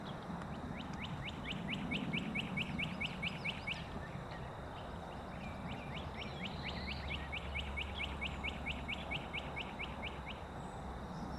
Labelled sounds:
Northern Cardinal (Cardinalis cardinalis)
- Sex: male
- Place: Botanical Garden UNAM, Mexico
- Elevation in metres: 2300
- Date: 2015-05-30 08:30